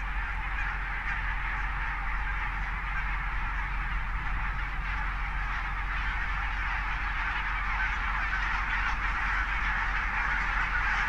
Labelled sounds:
Barnacle Goose (Branta leucopsis)